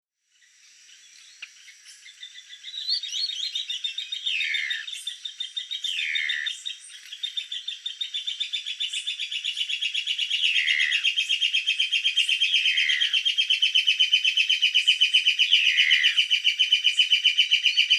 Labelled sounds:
Tawny-winged Woodcreeper (Dendrocincla anabatina)
- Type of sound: song
- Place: Esquinas lodge, Piedras Blancas NP, Puntarenas, Costa Rica
- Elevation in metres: 100
- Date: 2010-03-22 10:00
- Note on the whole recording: (Background: Bicoloured Antbird)